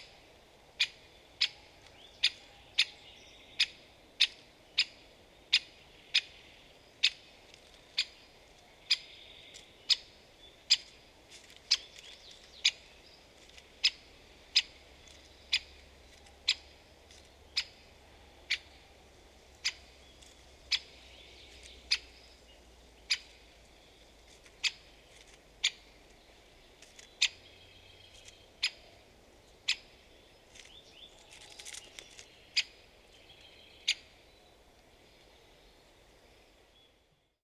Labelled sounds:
Great Spotted Woodpecker (Dendrocopos major)
- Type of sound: call